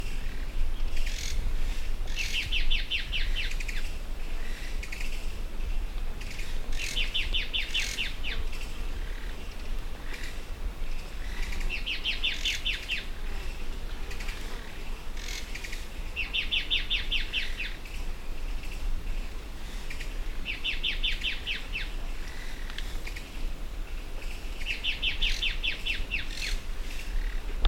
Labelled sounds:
Fuscous Flycatcher (Cnemotriccus fuscatus)
- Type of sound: subsong
- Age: adult
- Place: road to Piso Firme, San Ignacio, José Miguel de Velasco, Santa Cruz Department, Bolivia
- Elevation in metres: 220
- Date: 2021-05-20 10:31
- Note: In tall tierra firme not far from cerrado area. We saw a tyrant like bird about 2m above the ground in dense scrub